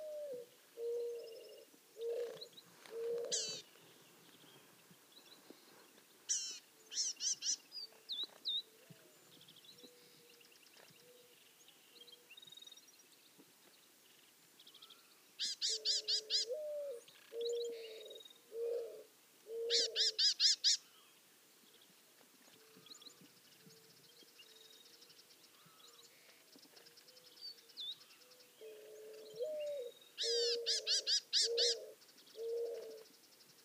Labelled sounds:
Mourning Dove (Zenaida macroura)
- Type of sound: song